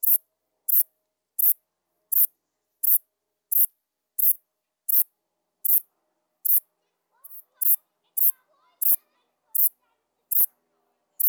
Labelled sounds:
Ephippiger diurnus
- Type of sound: calling song